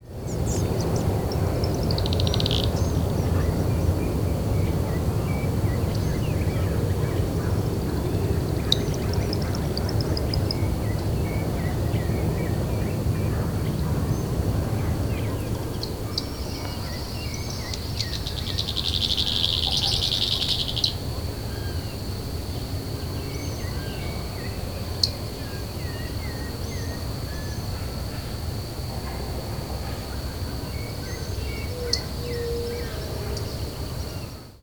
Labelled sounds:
Fork-tailed Flycatcher (Tyrannus savana)
- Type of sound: call, flight call
- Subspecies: savana
- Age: adult
- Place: Serra dos Cocais, Valinhos, São Paulo, Brazil
- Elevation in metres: 800
- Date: 2020-09-19 08:30